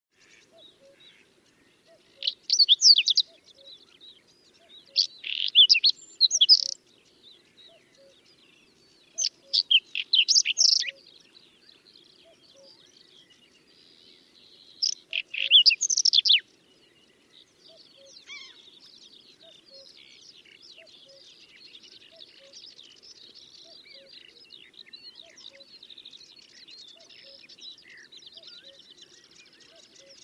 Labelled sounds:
Whinchat (Saxicola rubetra)
- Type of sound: song
- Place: Ryholm, Västergötland, Sweden